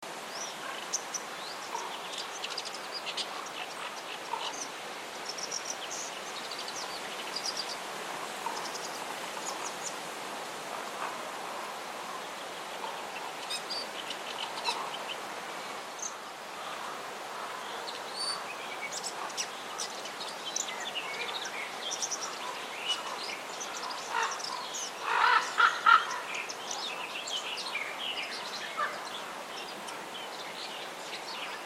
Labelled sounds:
Red-backed Shrike (Lanius collurio)
- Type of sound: song
- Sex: male
- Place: Grodno reg., Belarus
- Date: 2015-05-14